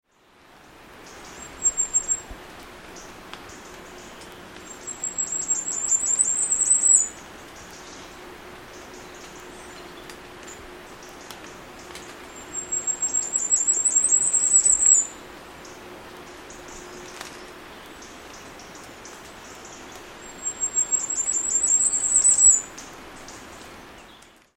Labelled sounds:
Common Firecrest (Regulus ignicapilla)
- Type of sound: call, song
- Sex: male
- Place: Sisalde, Ames, A Coruña, Galicia, Spain
- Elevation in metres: 30
- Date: 2021-09-18 11:30